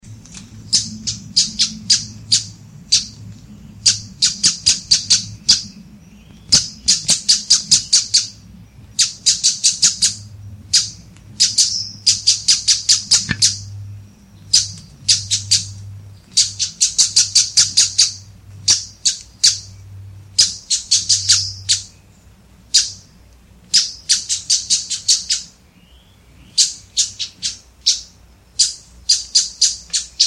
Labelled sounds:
Saw-billed Hermit (Ramphodon naevius)
- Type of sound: call
- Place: Reserva Ecológica de Guapiaçu, RJ, Brazil
- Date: 2006-06-21 9:40